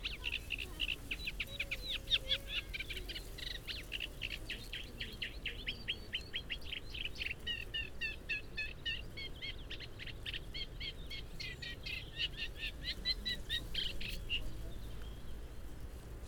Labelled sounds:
Eurasian Reed Warbler (Acrocephalus scirpaceus)
- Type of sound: song
- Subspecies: scirpaceus
- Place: Mendip District, (near Westhay), Somerset, England, United Kingdom
- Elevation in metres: 0
- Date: 2019-04-28 09:58